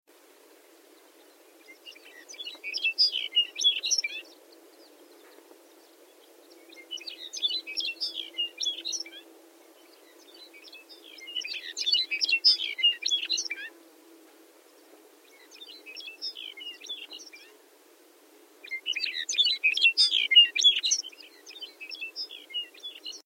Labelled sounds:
Lapland Longspur (Calcarius lapponicus)
- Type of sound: song
- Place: Dalton Highway, AK, United States
- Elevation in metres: 3000
- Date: 2008-06-15